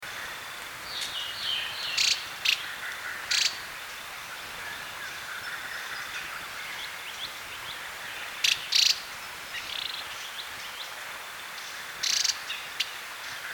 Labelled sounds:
Evergreen Forest Warbler (Bradypterus lopezi)
- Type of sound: call
- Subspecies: usambarae
- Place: Vicongwa Camp area, Udzungwa NP, Iringa Region, Tanzania
- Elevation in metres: 2300
- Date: 2017-10-08 08:29